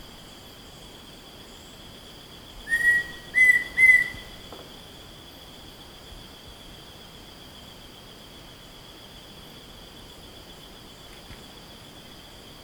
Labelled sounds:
White-bellied Antpitta (Grallaria hypoleuca)
- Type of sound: song